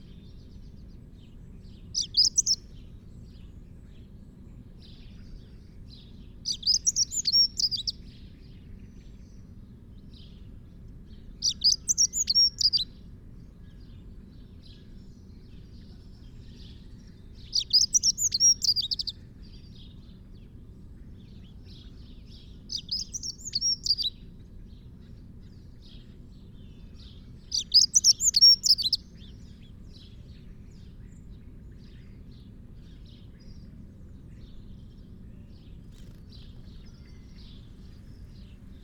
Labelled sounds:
Dunnock (Prunella modularis)
- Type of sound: song